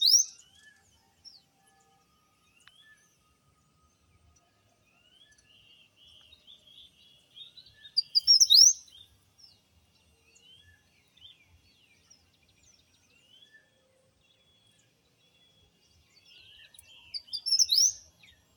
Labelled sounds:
Isthmian Wren (Cantorchilus elutus)
- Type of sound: song